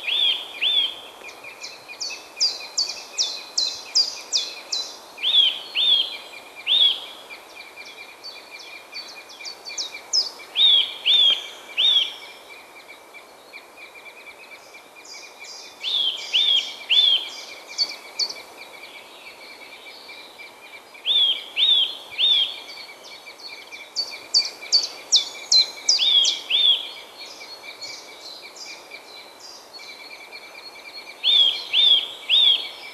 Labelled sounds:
Eurasian Nuthatch (Sitta europaea)
- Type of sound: song